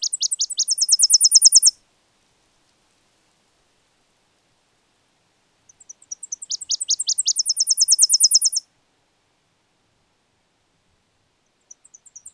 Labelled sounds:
Tennessee Warbler (Leiothlypis peregrina)
- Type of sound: song